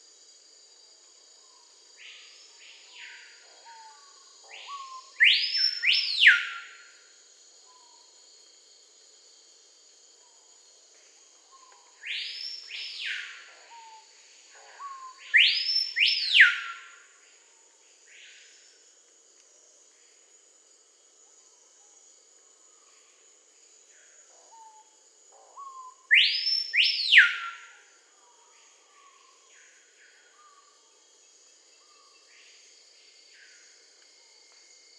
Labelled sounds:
Screaming Piha (Lipaugus vociferans)
- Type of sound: song